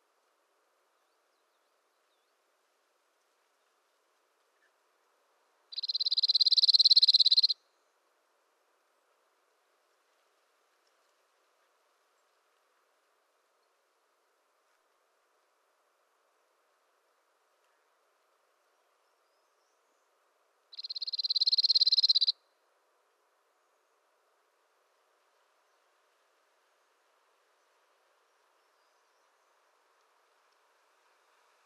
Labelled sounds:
Cirl Bunting (Emberiza cirlus)